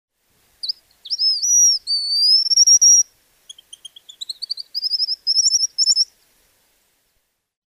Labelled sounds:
White-naped Xenopsaris (Xenopsaris albinucha)
- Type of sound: song
- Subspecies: albinucha
- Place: Bajos Submeridionales (Laguna El Palmar), Vera, Santa Fe, Argentina